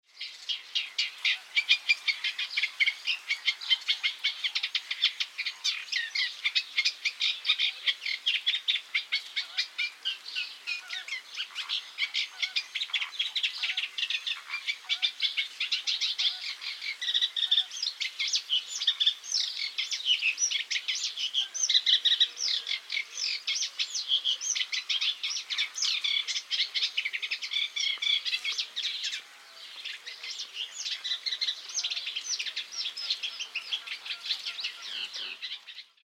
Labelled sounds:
African Reed Warbler (Acrocephalus baeticatus)
- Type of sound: song
- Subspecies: ambiguus
- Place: el rocío, huelva, andalucía, Spain
- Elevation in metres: 0
- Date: 2019-04-12 15:00